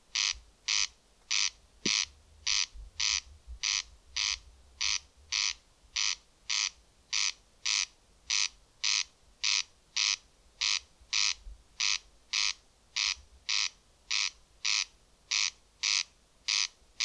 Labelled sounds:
Corn Crake (Crex crex)
- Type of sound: song